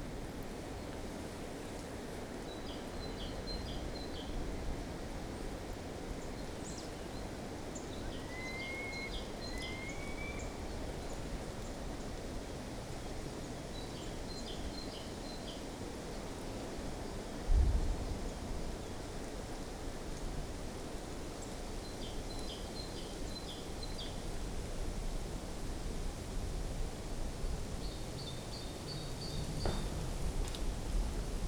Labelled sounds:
Peregrine Falcon (Falco peregrinus)